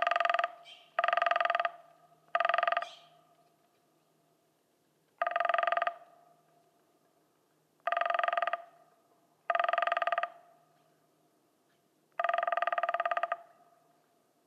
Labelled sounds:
Arizona Woodpecker (Leuconotopicus arizonae)
- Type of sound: drumming